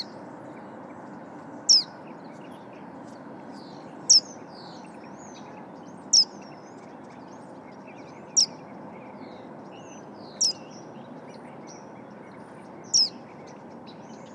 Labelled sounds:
Verdin (Auriparus flaviceps)
- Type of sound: call